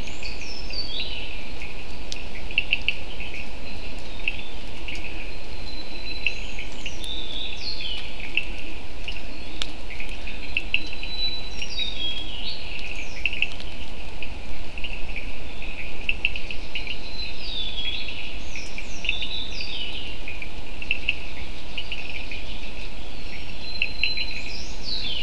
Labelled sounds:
White-bellied Blue Robin (Sholicola albiventris)
- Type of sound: song